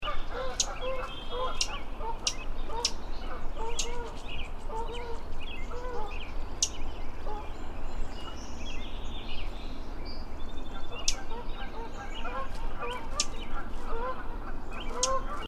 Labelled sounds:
Sooty Fox Sparrow (Passerella unalaschcensis)
- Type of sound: alarm call, alarm calls
- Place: Swan Lake, Victoria, Vancouver Island, BC, Canada
- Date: 2013-03-31 08:31